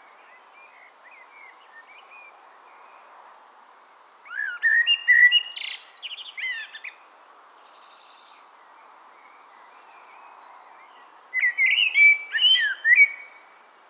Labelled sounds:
Common Blackbird (Turdus merula)
- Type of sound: song